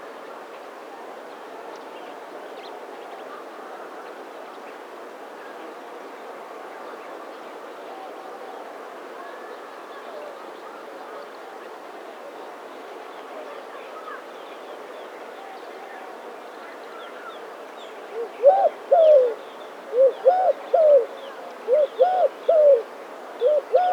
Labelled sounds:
Burmese Collared Dove (Streptopelia xanthocycla)
- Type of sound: song